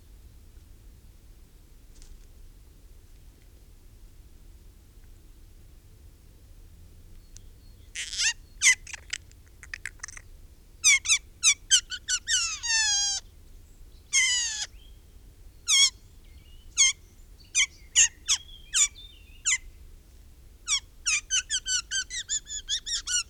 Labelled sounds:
Spotted Nutcracker (Nucifraga caryocatactes)
- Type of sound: song